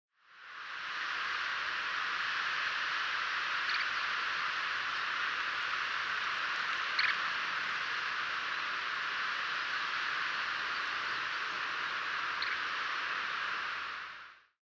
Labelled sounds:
Kentish Plover (Charadrius alexandrinus)
- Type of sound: call
- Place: Ose Beach, north part of Amami, Japan
- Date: 2015-05-31 9:30